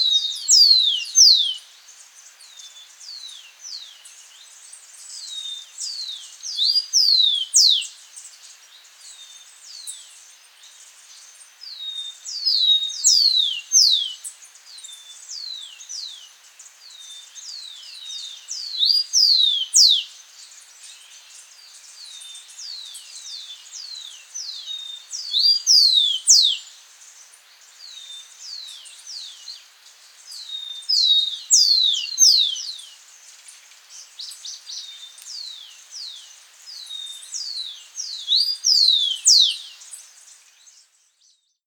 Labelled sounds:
Rufous-collared Sparrow (Zonotrichia capensis)
- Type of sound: song